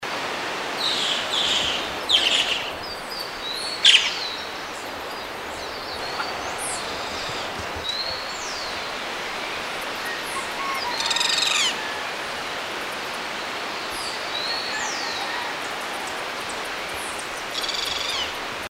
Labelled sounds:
Boat-billed Flycatcher (Megarynchus pitangua)
- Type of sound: call, song
- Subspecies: mexicanus
- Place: El Pelicano Lodge, Perez Zeledon, Costa Rica
- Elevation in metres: 1200
- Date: 2012-07-07